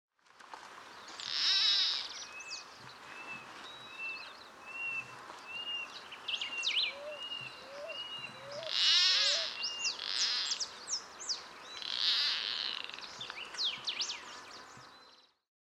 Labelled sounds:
White-tipped Plantcutter (Phytotoma rutila)
- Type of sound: call
- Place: San Jose de las Salinas, Córdoba, Argentina
- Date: 2013-10-25 09:00
- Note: Also: Picui Ground-dove